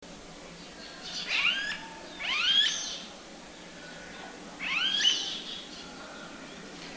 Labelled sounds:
Smooth-billed Ani (Crotophaga ani)
- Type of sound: alarm call
- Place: Área urbana - Itapebi, Bahia, Brazil
- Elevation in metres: 190
- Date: 2016-08-29 07:00
- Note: FCF01797 - Fonoteca Casa da Floresta